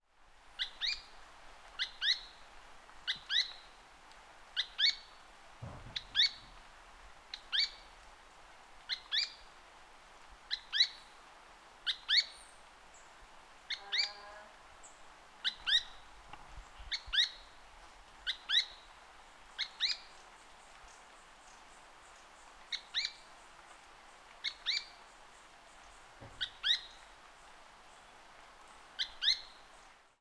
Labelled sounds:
Azara's Spinetail (Synallaxis azarae)
- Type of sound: song
- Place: Napo: 'Cabañas San Isidro', 1-2 km SW Cosanga, Ecuador
- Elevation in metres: 2100
- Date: 2024-03-09 13:25